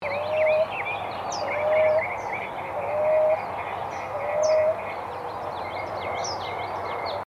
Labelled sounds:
Common Ground Dove (Columbina passerina)
- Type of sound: song
- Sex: male
- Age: adult
- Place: West Wetlands Park, Yuma, Yuma County, Arizona, United States
- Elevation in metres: 40
- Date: 2021-04-25 08:30
- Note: About 5m away in riparian area